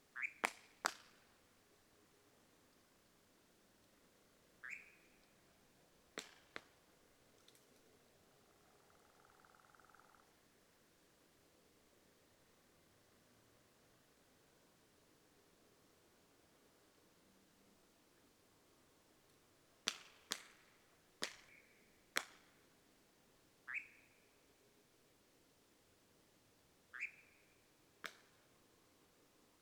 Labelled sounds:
European Nightjar (Caprimulgus europaeus)